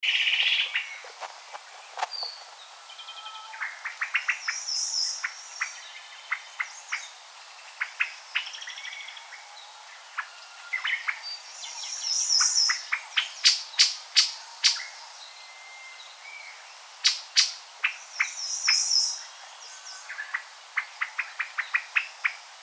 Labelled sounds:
Izu Thrush (Turdus celaenops)
- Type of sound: call
- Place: Miyakejima, Tokyo, Japan
- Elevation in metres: 60
- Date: 2018-04-09 06:00